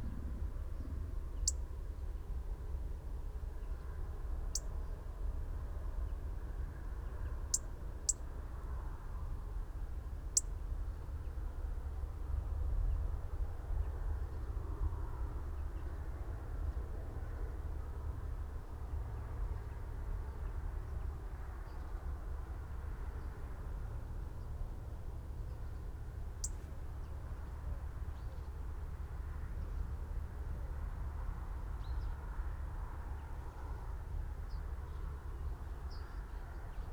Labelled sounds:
European Robin (Erithacus rubecula)
- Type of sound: call